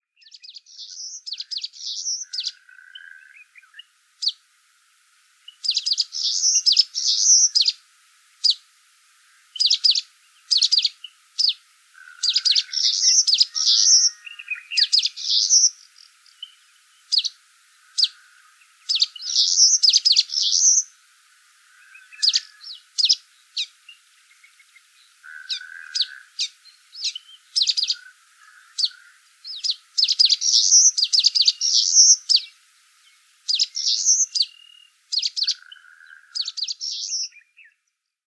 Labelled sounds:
Common Waxbill (Estrilda astrild)
- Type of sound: call
- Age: adult
- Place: City of Matlosana (near Klerksdorp), Southern DC, North West, South Africa
- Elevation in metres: 1400
- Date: 2021-04-16 08:00
- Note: Calling from thick bush alongside rivulet